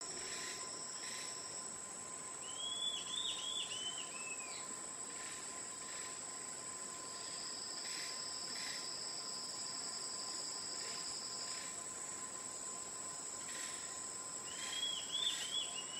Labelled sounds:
Hairy-crested Antbird (Rhegmatorhina melanosticta)
- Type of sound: song
- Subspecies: melanosticta
- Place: Peñas Rojas, laguna la Culebra, Solano, Caquetá., Colombia
- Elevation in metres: 170
- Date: 2018-04-15 09:46